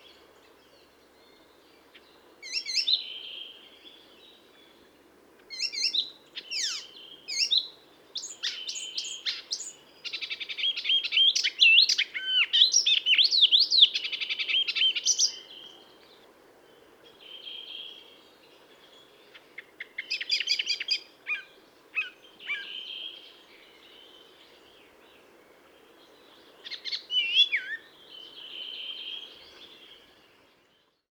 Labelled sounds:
Icterine Warbler (Hippolais icterina)
- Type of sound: song